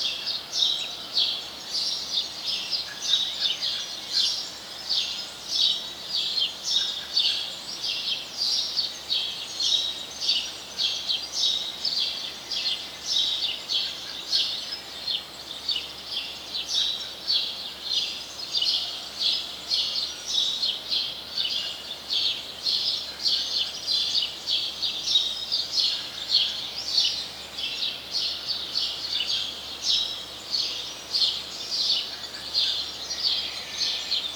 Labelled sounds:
House Sparrow (Passer domesticus)
- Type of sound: call